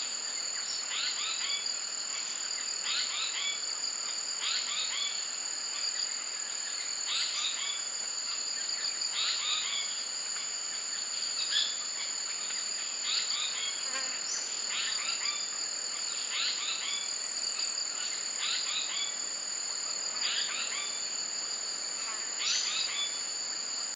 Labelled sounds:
Blyth's Paradise Flycatcher (Terpsiphone affinis)